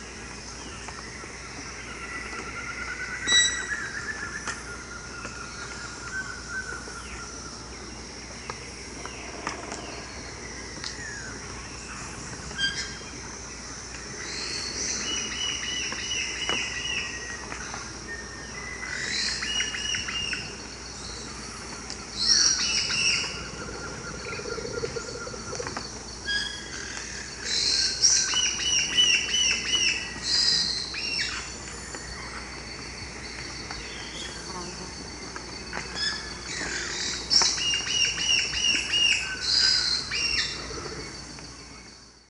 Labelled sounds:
White-bellied Parrot (Pionites leucogaster)